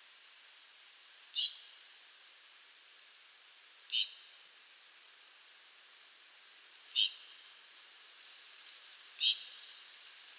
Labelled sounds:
Hooded Oriole (Icterus cucullatus)
- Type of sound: call